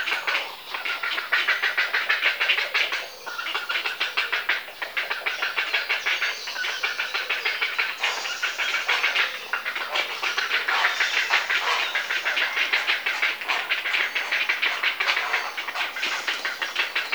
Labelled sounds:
Grey Heron (Ardea cinerea)